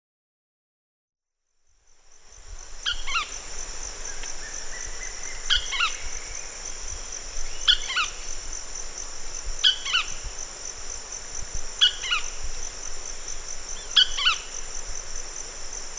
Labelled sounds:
Ruddy Spinetail (Synallaxis rutilans)
- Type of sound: song
- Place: Ramal Seringal Cachoeira, Xapuri, Acre, Brazil
- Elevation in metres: 260
- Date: 2013-06-25 10:00